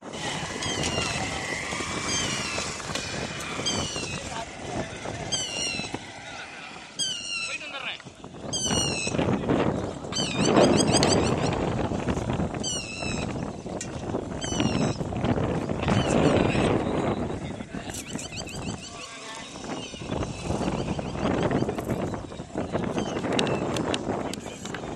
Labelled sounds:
Yellow-wattled Lapwing (Vanellus malabaricus)
- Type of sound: alarm call, call, flight call
- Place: Ramayanpatti, Tirunelveli, Tamil Nadu, India
- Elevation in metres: 60
- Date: 2019-05-17 16:30
- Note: for birds in flight calling-alarm and flight call